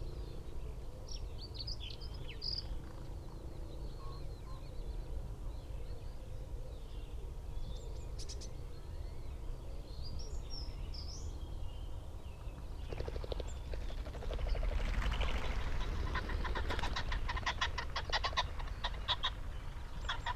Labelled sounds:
Dunnock (Prunella modularis)
- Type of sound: song